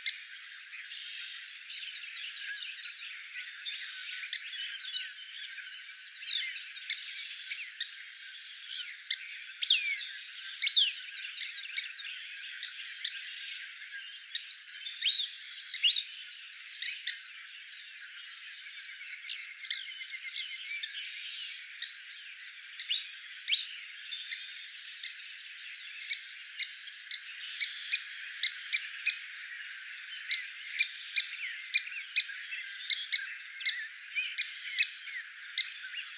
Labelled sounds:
Couch's Kingbird (Tyrannus couchii)
- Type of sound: song